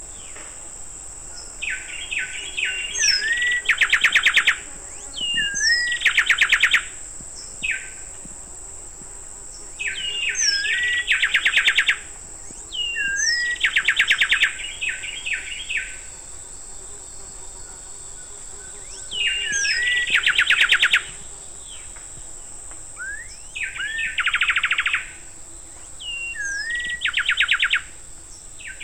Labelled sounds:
Coraya Wren (Pheugopedius coraya)
- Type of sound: song
- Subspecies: caurensis
- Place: Lower Rio Caura area, Bolivar 50 -, Venezuela
- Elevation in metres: 100
- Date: 1997-03-24 11:00